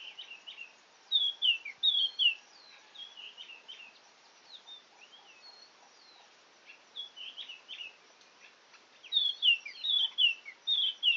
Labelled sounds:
White-browed Scrub Robin (Cercotrichas leucophrys)